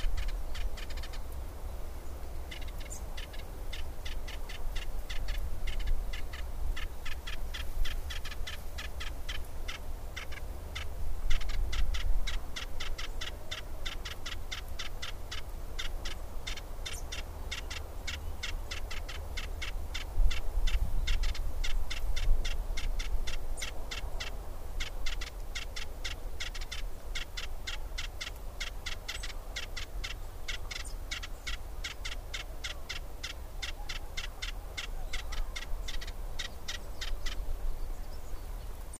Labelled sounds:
Balearic Warbler (Curruca balearica)
- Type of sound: call